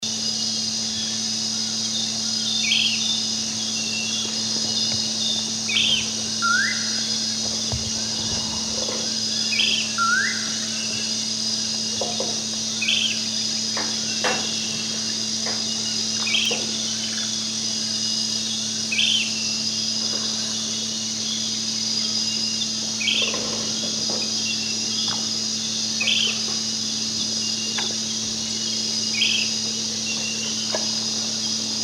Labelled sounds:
Short-tailed Nighthawk (Lurocalis semitorquatus)
- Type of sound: call
- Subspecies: nattererii
- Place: Pastaza: Kapawi area, left bank Río Pastaza, Ecuador
- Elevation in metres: 200
- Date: 1996-10-24 5:30